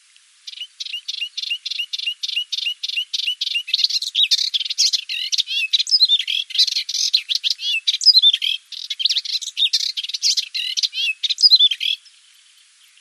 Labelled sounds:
Melodious Warbler (Hippolais polyglotta)
- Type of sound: song